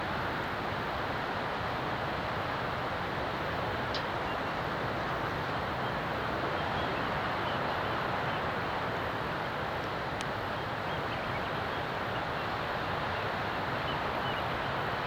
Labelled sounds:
Eurasian Oystercatcher (Haematopus ostralegus)
- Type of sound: nocturnal flight call
- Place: Cost ar Reun, Ouessant, Finistère, Bretagne, France
- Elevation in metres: 20
- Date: 2019-09-23 01:00